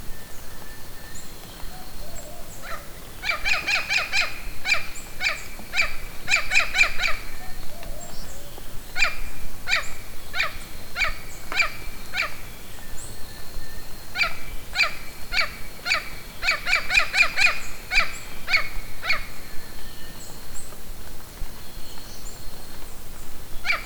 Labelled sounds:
Scaly-naped Amazon (Amazona mercenarius)
- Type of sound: call
- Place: Apa-Apa, La Paz, BO, Bolivia
- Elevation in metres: 2400
- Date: 2005-12-05 08:17
- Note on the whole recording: Habitat: Cloudforest. Weather: Drizzling. Perch height: 10m. Distance to observer: 60m. Id-ed by: Voice. Sex of main vocalizer: ?. Number vocalizing: 1